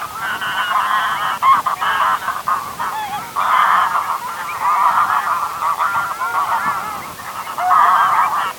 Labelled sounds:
Greylag Goose (Anser anser)
- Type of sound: call
- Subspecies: rubrirostris
- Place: Ikh Tashgay, Dornod, Mongolia
- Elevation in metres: 700
- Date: 2019-07-21 23:30